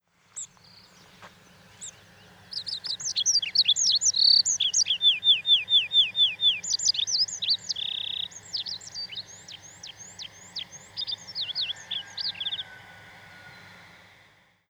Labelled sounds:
Olive-backed Pipit (Anthus hodgsoni)
- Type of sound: song
- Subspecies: yunnanensis
- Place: Muchinka, Russian Federation
- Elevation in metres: 160
- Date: 2016-05-19 05:19